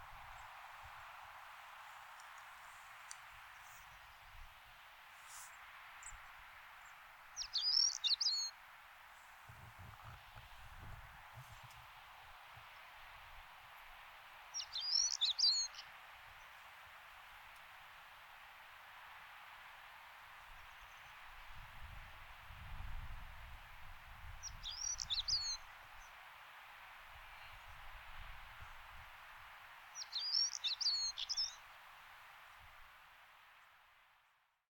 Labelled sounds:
European Stonechat (Saxicola rubicola)
- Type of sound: subsong